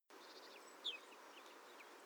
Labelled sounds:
Snow Bunting (Plectrophenax nivalis)
- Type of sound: flight call
- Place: La Hague, Manche, Normandie, France
- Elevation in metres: 80
- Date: 2020-10-19 08:30